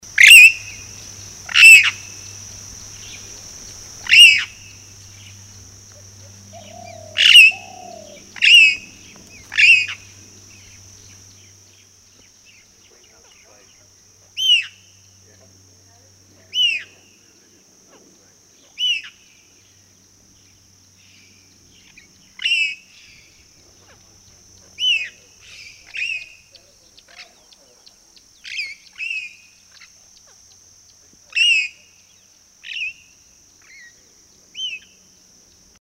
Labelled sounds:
Alexandrine Parakeet (Psittacula eupatria)
- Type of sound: call, song
- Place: India Kaziranga National Park, Assam, India
- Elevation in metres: 90
- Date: 2012-11-24 08:30